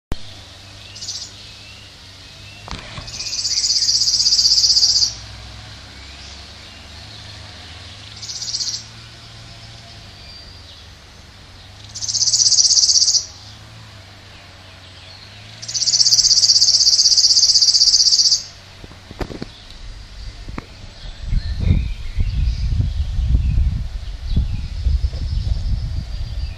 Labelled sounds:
River Warbler (Locustella fluviatilis)
- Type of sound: song
- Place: Gmina Jastków (near Snopków), lubelski, Lublin Voivodeship, Poland
- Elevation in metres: 190
- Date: 2013-06-25 15:30
- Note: Interrupted song